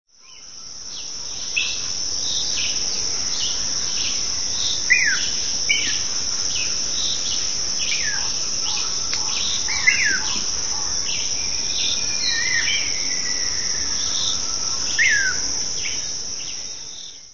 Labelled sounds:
Long-tailed Manakin (Chiroxiphia linearis)
- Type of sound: call
- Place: El Chocoyero, Ticuantepe, Managua, Nicaragua
- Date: 2003-06-13